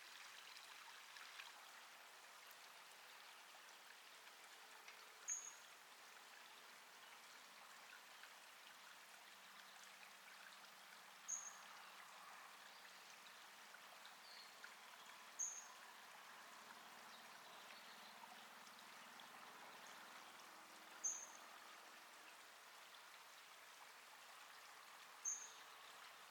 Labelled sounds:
Cordilleran Flycatcher (Empidonax occidentalis)
- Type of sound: call